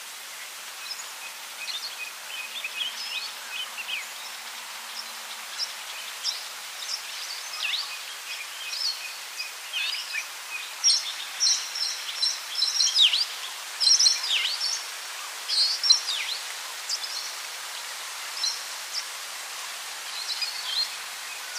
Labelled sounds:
Meyer's Parrot (Poicephalus meyeri)
- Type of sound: call
- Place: Cusseque Campsite, Chitembo, Bié, Angola
- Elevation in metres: 1600
- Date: 2020-01-12 08:30
- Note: Recorded in open Miombo woodland